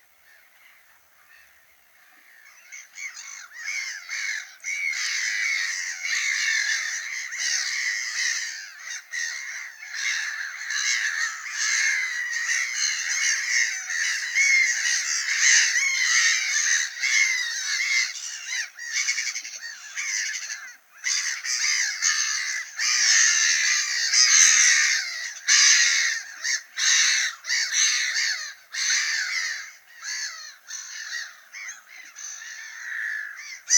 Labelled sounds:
Black-headed Gull (Chroicocephalus ridibundus)
- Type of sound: flight call
- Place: Tacumshin Lake (East End), County Wexford, Ireland
- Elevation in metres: 0
- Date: 2024-03-03 06:30
- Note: Flock breaking roost. Several birds